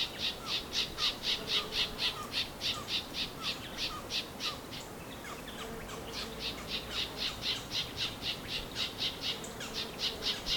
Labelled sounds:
Blue-headed Vireo (Vireo solitarius)
- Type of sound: alarm call